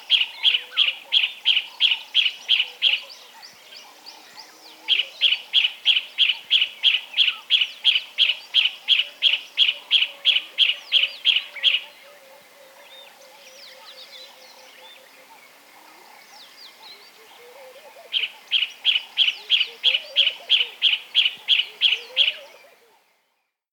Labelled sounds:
Yellow-breasted Apalis (Apalis flavida)
- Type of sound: song